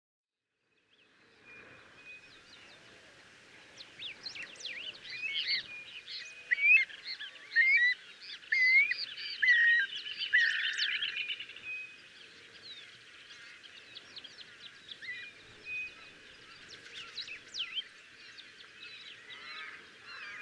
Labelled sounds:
Guira Cuckoo (Guira guira)
- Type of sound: song
- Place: North-east of La Para, Mar Chiquita, Córdoba, Argentina
- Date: 2013-10-28 17:00